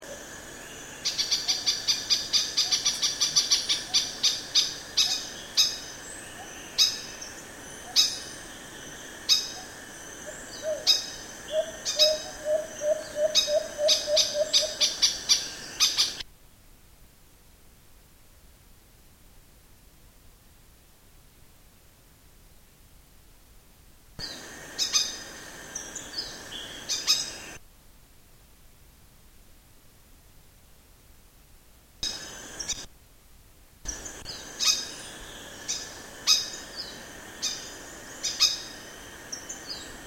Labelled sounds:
Visayan Fantail (Rhipidura albiventris)
- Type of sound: call
- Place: Negros; Mt. Canlaon, Philippines
- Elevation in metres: 900
- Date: 2010-05-05
- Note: Previously published on AVoCet as AV10825. Certainty: 100%. ID determined by: not specifically indicated; recordist normally sees birds recorded and indicates if any question. GPS: estimate from Google Earth